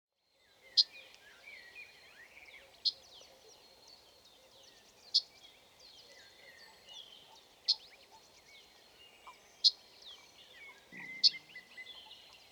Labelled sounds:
Yellowhammer (Emberiza citrinella)
- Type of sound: call
- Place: Niepołomice Forest, Wieliczka County, Lesser Poland Voivodeship, Poland
- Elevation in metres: 200
- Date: 2024-03-31 19:45